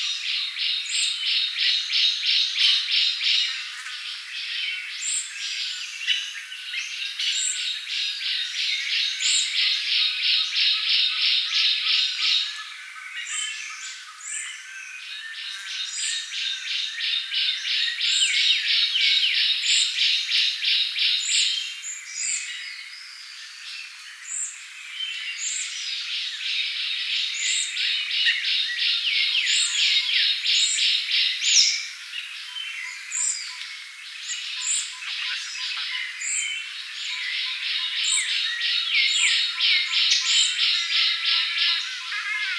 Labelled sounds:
Evergreen Forest Warbler (Bradypterus lopezi)
- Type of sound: song